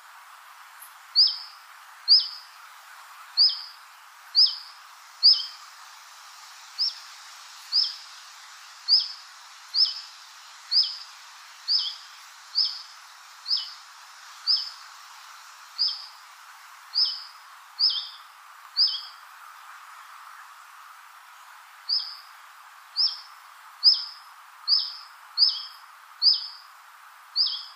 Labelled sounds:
Common Chiffchaff (Phylloscopus collybita)
- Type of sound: call